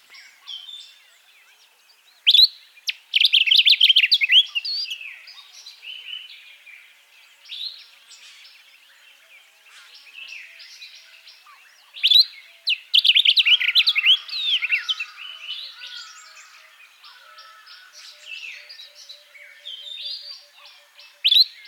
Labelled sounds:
Sombre Greenbul (Andropadus importunus)
- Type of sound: song